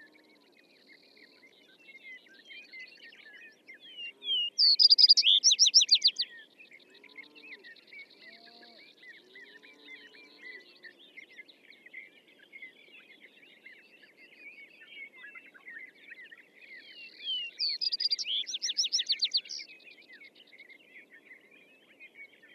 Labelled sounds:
Vesper Sparrow (Pooecetes gramineus)
- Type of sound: song